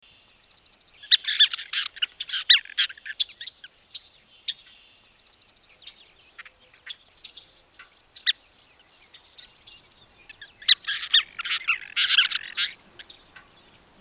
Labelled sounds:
Scissor-tailed Flycatcher (Tyrannus forficatus)
- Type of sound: call
- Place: US-83, Real Co., Texas, United States
- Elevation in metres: 700
- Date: 2013-04-16 11:00
- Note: calls from a pair of birds in response to playback. Most of the calls given right the pair landed next to each other upon flying in responding to playback, though some of the calls given in flight. Habitat was mostly open fields with some scattered clumps of oaks